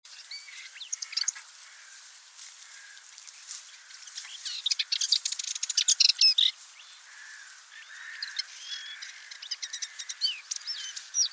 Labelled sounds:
Subalpine Warbler (Sylvia cantillans)
- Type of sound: song, subsong
- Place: Hilversum, Hilversum, North Holland, Netherlands
- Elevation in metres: 0
- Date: 2010-04-23 12:00
- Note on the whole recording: Song of male. Vagrant bird